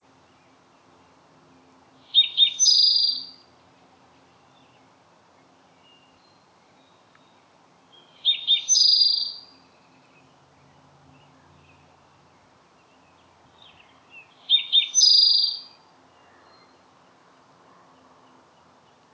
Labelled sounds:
Eastern Towhee (Pipilo erythrophthalmus)
- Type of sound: song
- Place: Charlotte Park & Wildlife Refuge, Charlotte, Vermont, United States
- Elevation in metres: 60
- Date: 2014-05-05 07:35
- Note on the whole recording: Recording was enhanced using Audacity... used normalization and noise removal filters. Slightly atypical song compared to other individuals I've heard in the Champlain Valley